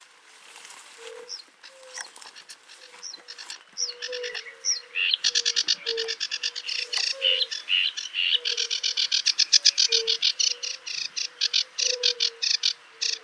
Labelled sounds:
Sedge Warbler (Acrocephalus schoenobaenus)
- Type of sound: song
- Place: Comuna Mahmudia, Județul Tulcea, Romania
- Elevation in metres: 0
- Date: 2014-05-09 15:00
- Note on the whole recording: Amphibian chorus in background (Bombyna bombyna). Bird sings from the top of a reed